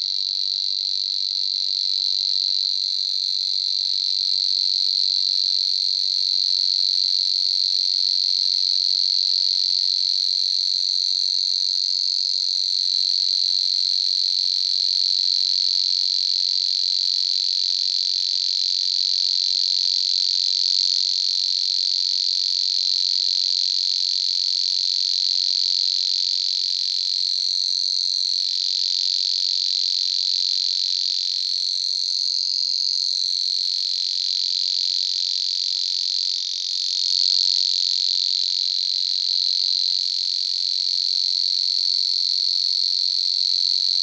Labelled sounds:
Savi's Warbler (Locustella luscinioides)